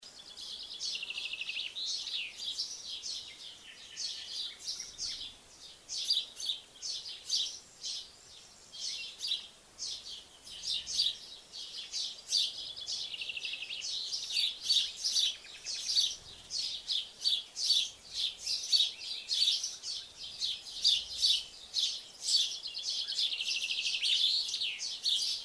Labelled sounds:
House Sparrow (Passer domesticus)
- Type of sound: alarm call, begging call, call, flight call
- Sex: female, male
- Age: juvenile
- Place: cerca del pantano de la minilla, sevilla, andalucía, Spain
- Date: 2016-06-02
- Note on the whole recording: Parte 30 de 31. Una jornada en una colonia de cría de gorrión común ubicada en el puente que cruza un pequeño arroyo en el campo cerca de una explotación de ganado vacuno. Junto a los gorriones se oyen en segundo plano las especies forestales que comparten este hábitat y también el macho residente de ruiseñor común que vive en la orilla del este arroyo. De vez en cuándo algún depredador hace que todas las aves de la zona prorrumpan en llamadas de alarma. Algún mugido esporádico denota la cercanía de las vacas de esta explotación